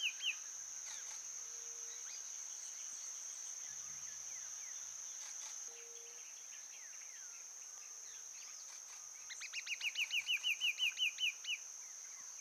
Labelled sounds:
Green-backed Becard (Pachyramphus viridis)